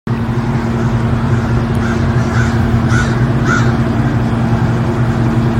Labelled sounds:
American Crow (Corvus brachyrhynchos)
- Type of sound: call
- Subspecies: brachyrhynchos
- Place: Bethesda, Montgomery County, Maryland, United States
- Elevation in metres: 100
- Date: 2023-01-24 07:20
- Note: Construction noise in background. I hear the occasional American Crow along with the large numbers of Fish Crows calling every morning, but not again for practically the rest of the day. I wonder if there may be a roost nearby, and if so I would like to find it